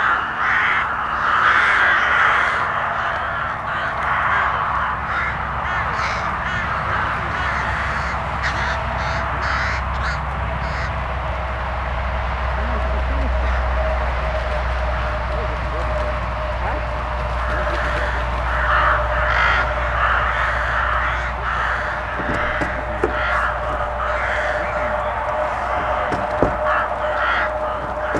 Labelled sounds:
Rook (Corvus frugilegus)
- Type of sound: call